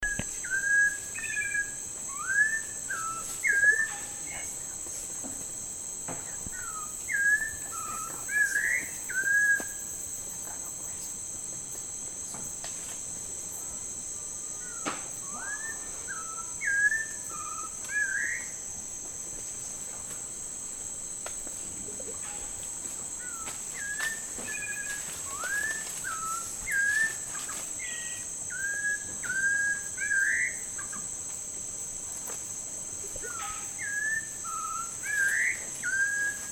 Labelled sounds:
Varzea Thrush (Turdus sanchezorum)
- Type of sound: song
- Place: Puerto Nariño, Amazonas, Colombia
- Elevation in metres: 70
- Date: 2019-01-19 15:30
- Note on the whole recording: In the garden of our hostal on the outskirts of Puerto Narino, vocalizing from 3-4 meters above the ground in saplings and second growth. Bird began vocalizing after I played the song of Varzea Thrush to review it. Same individual as XC454030